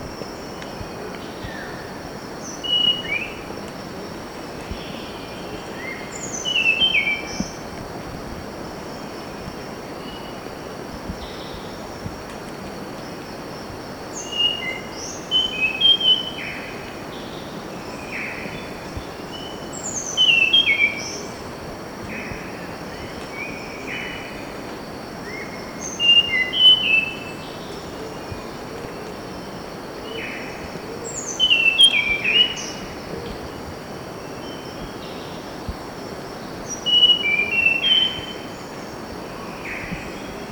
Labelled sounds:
Sulawesi Blue Flycatcher (Cyornis omissus)
- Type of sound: song
- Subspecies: omissus
- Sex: male
- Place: Lore Lindu National Park, Sulawesi, Indonesia
- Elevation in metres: 1900
- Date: 1997-08-11
- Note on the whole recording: Same individual as XC615531 Another squirrel towards the end of the recording